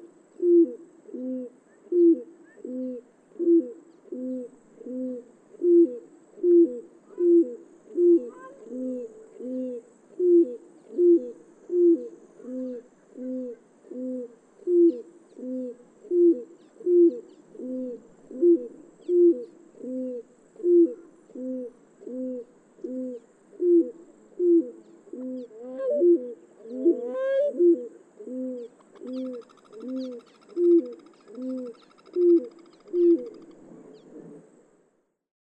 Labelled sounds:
Grey Crowned Crane (Balearica regulorum)